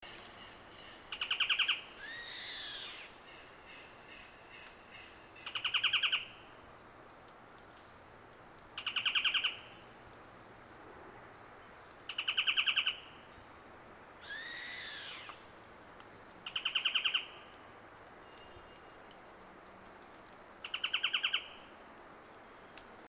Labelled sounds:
Ochre-flanked Tapaculo (Eugralla paradoxa)
- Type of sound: song
- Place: Cerro Nielol, Temuco, IX Region, Chile
- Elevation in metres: 117
- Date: 2012-06-30 10:00